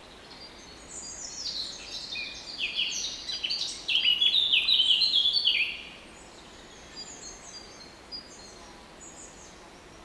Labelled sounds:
Eurasian Blackcap (Sylvia atricapilla)
- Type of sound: song